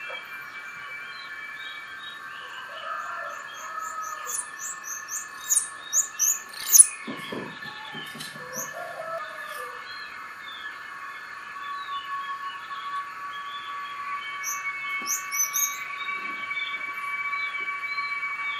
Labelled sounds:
Crowned Slaty Flycatcher (Griseotyrannus aurantioatrocristatus)
- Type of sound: song
- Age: adult
- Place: Reserva do Setor Sítio de Recreio Caraíbas-Goiânia, Goiás, Brazil
- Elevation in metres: 750
- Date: 2020-10-10 5:37